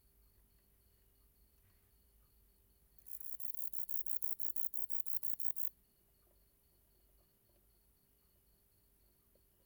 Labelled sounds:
Bicolorana bicolor
- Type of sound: calling song
- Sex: male
- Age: adult
- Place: Crimea, Aj-Petri at Yalta Yayla, Ukraine
- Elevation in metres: 1200
- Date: 2010-08-08 23:07
- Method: studio recording